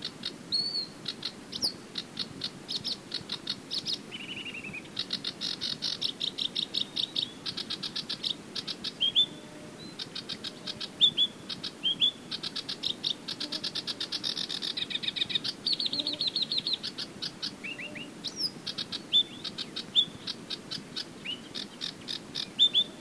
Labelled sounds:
Sedge Warbler (Acrocephalus schoenobaenus)
- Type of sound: song